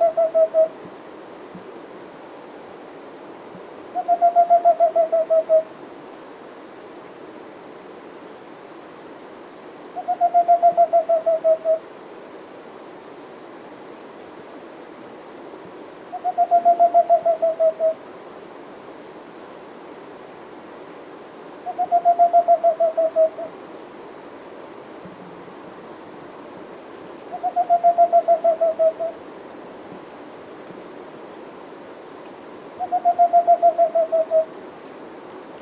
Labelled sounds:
Whiskered Screech Owl (Megascops trichopsis)
- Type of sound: call